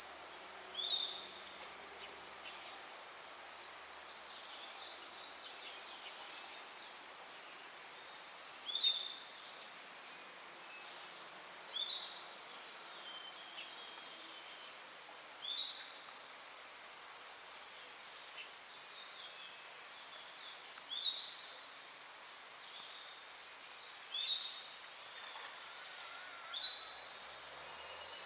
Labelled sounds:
Piratic Flycatcher (Legatus leucophaius)
- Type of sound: call, song
- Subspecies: leucophaius
- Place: Tundaloma Lodge, Esmeraldas, Ecuador
- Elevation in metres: 30
- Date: 2012-03-26 14:00
- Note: call recorded at midday in river edge vegetation (trees) at Tundaloma Lodge, regularly repeated, some flycatcher or tyrannulet?